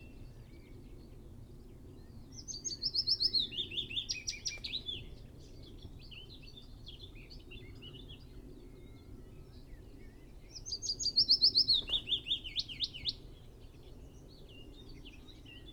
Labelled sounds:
Willow Warbler (Phylloscopus trochilus)
- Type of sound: song